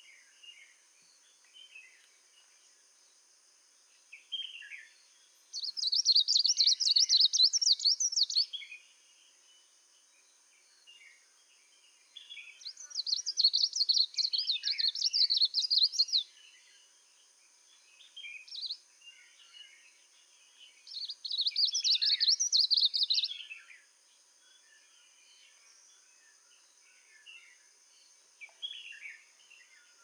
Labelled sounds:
Two-barred Warbler (Phylloscopus plumbeitarsus)